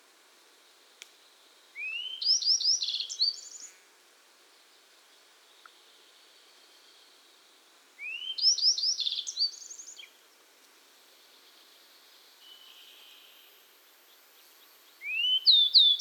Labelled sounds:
Yellow-browed Bunting (Emberiza chrysophrys)
- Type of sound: song
- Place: Road to Teplie Ozera, Irkutsk Oblast, Russian Federation
- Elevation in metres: 480
- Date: 2019-06-21 05:00